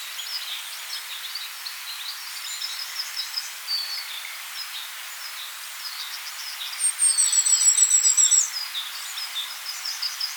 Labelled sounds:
Great Tit (Parus major)
- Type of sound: song